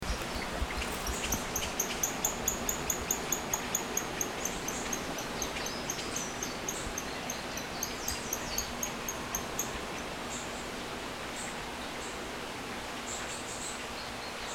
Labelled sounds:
Ochre-breasted Foliage-gleaner (Anabacerthia lichtensteini)
- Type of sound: call
- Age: adult
- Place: Miracatu, São Paulo, Brazil
- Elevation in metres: 480
- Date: 2022-07-10 08:00